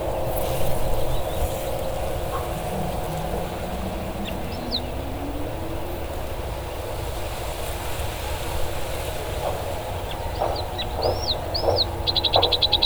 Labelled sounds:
Sedge Warbler (Acrocephalus schoenobaenus)
- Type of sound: song